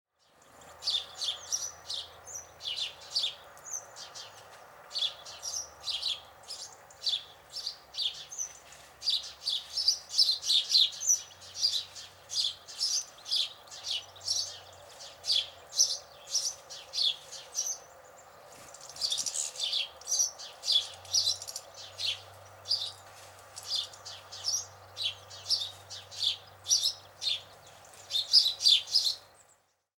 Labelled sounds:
House Sparrow (Passer domesticus)
- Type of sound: call
- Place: Cordes-sur-Ciel, Tarn, Occitanie, France
- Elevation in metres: 280
- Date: 2022-01-27 09:45